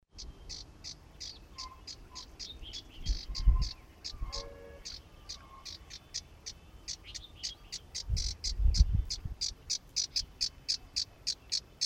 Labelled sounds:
Aberrant Bush Warbler (Horornis flavolivaceus)
- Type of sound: call
- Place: Chaafi, Nainital, Uttarakhand, India
- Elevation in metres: 1300
- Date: 2016-12-01 08:35